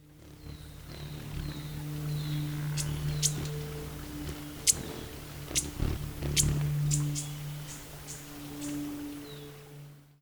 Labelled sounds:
Greenish Puffleg (Haplophaedia aureliae)
- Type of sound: flight call
- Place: Finca La Garantía, Vereda Brisas del Tonce, Chameza, Casanare, Colombia
- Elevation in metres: 1800
- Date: 2015-04-08 10:20